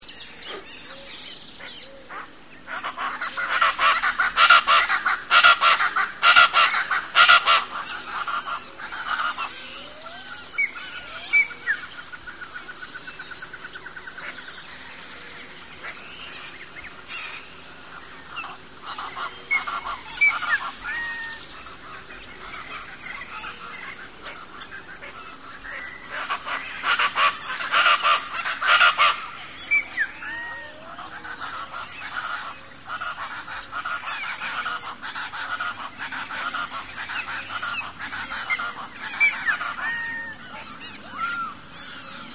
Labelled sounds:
Speckled Chachalaca (Ortalis guttata)
- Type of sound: Song
- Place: Buena Vista, Santa Cruz, Bolivia
- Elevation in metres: 325
- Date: 1994-12-09 7:30